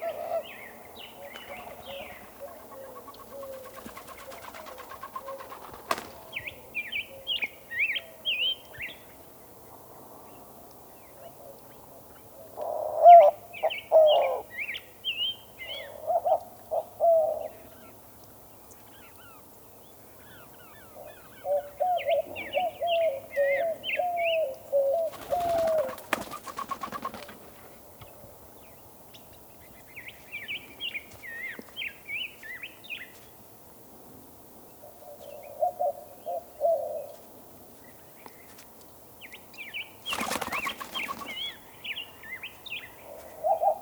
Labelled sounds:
White-winged Dove (Zenaida asiatica)
- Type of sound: song